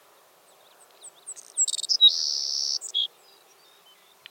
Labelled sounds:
Savannah Sparrow (Passerculus sandwichensis)
- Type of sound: song
- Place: Colorado (near Hayden), Routt County, Colorado, United States
- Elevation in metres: 2000
- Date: 2017-06-03 10:05
- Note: This is a the 5th song from the longer cut, XC374021. This Savannah Sparrow sings just one song, over and over again